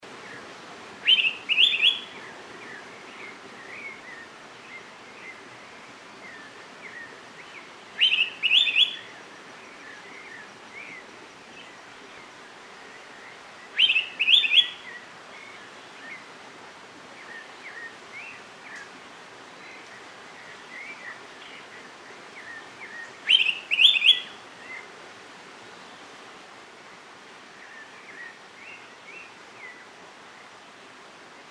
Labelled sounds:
Araripe Manakin (Antilophia bokermanni)
- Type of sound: song
- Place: Arajara Park, Crato, Ceará, Brazil
- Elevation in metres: 600
- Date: 2009-01-27 10:40